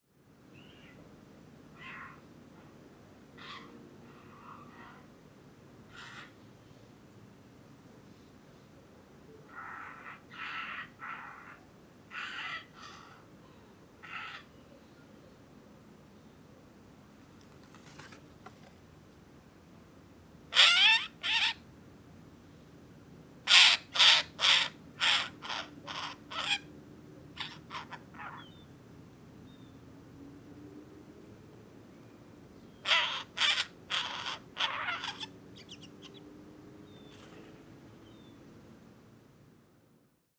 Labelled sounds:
Eurasian Jay (Garrulus glandarius)
- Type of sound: call
- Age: adult
- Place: Quinta do Marim, Olhão, Faro, Portugal
- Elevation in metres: 10
- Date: 2022-09-08 19:28